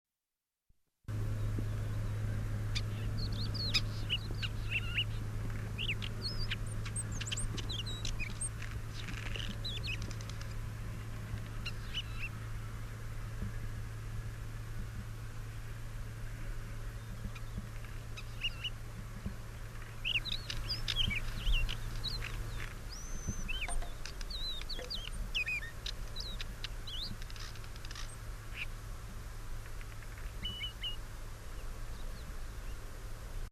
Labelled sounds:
Finsch's Wheatear (Oenanthe finschii)
- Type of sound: song
- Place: Golestan, Iran
- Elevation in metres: -10
- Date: 2001-03-01 09:00